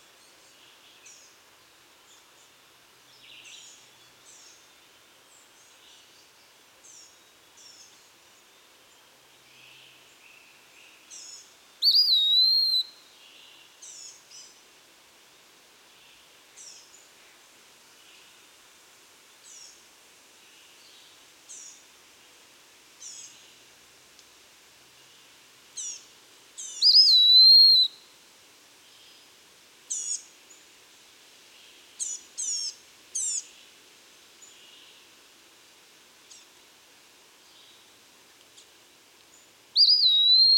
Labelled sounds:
Eastern Wood Pewee (Contopus virens)
- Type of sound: song